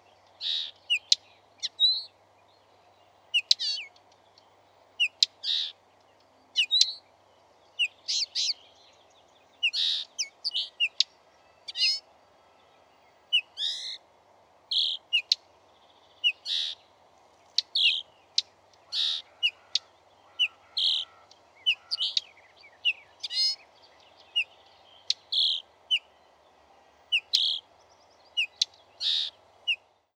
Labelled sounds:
Common Linnet (Linaria cannabina)
- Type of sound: song